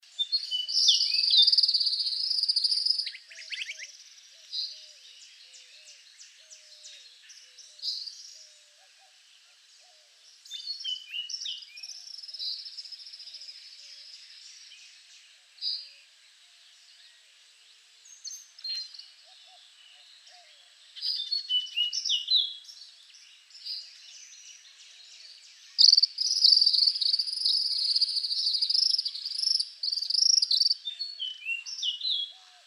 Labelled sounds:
Tropical Kingbird (Tyrannus melancholicus)
- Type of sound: call
- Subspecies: satrapa
- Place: Presa Chiculi, Rio Yaqui, Sonora, Mexico
- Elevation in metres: 40
- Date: 2018-05-09 07:41